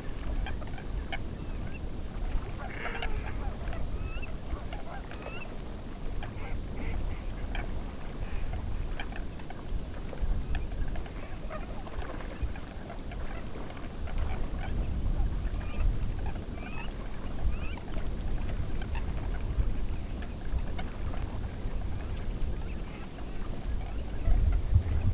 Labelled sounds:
American Coot (Fulica americana)
- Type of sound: call